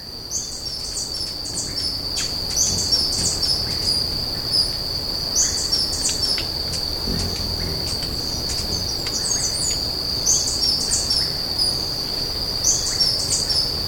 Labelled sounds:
Golden-tailed Sapphire (Chrysuronia oenone)